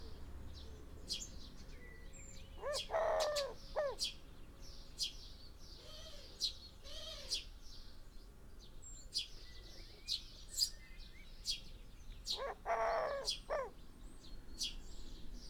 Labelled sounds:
Eurasian Collared Dove (Streptopelia decaocto)
- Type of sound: call, song
- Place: Ryedale District (near Helperthorpe), North Yorkshire, England, United Kingdom
- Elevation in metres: 80
- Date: 2015-06-12 05:49